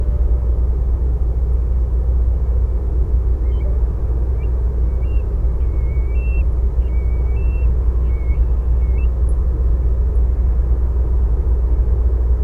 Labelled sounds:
Eurasian Curlew (Numenius arquata)
- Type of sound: nocturnal flight call
- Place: Devesa de L'Albufera, Valencia, Spain
- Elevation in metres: 0
- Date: 2022-03-31 22:00